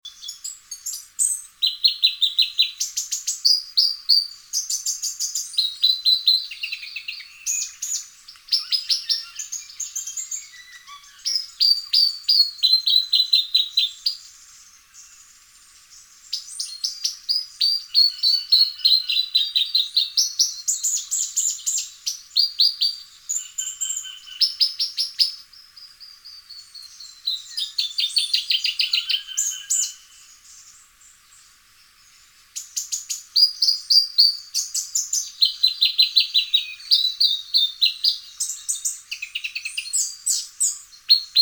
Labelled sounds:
North Island Robin (Petroica longipes)
- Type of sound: song
- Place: Tiritiri Matangi Island, New Zealand
- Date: 2005-01-07
- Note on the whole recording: North Island Robin